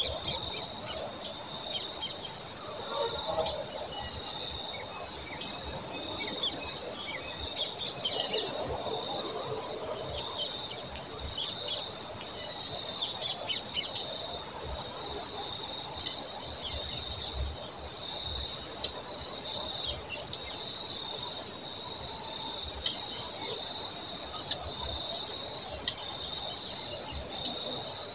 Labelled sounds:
Blyth's Reed Warbler (Acrocephalus dumetorum)
- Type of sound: alarm call